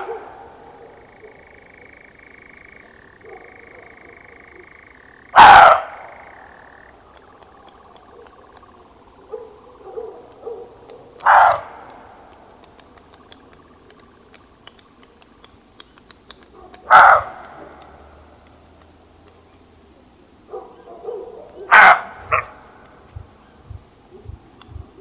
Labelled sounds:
European Nightjar (Caprimulgus europaeus)